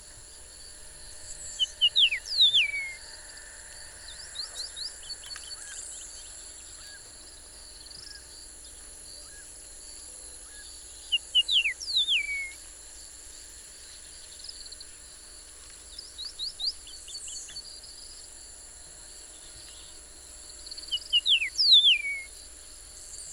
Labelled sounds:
Eastern Meadowlark (Sturnella magna)
- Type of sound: song
- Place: Privanzas Los Mochis Ahome, Sinaloa, Mexico
- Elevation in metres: 10
- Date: 2019-08-03 08:30